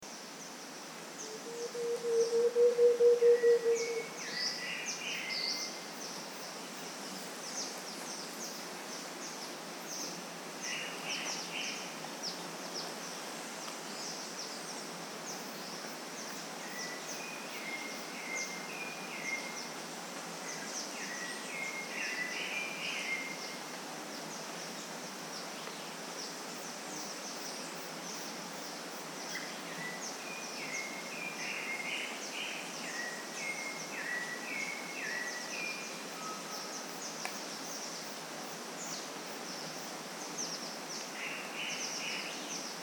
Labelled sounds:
Variegated Antpitta (Grallaria varia)
- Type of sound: song
- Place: Reserva Biológica do Tinguá, Miguel Pereira, Rio de Janeiro, Brazil
- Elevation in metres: 800
- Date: 2020-11-14 12:00